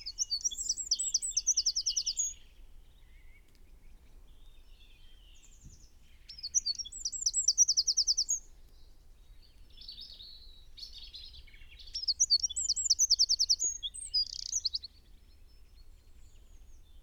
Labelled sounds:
Eurasian Wren (Troglodytes troglodytes)
- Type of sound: song